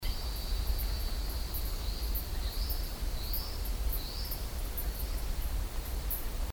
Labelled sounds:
Yellow-olive Flatbill (Tolmomyias sulphurescens)
- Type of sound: call
- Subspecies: sulphurescens
- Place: Parque Nacional Itatiaia (Hotel Simon), Rio de Janeiro, Brazil
- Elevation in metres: 1080
- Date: 2004-02-19